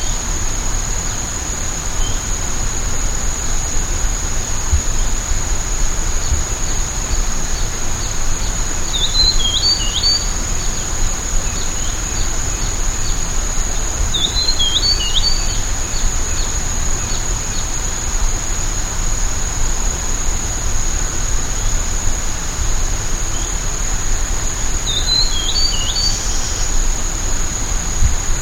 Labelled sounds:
Huet's Fulvetta (Alcippe hueti)
- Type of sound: song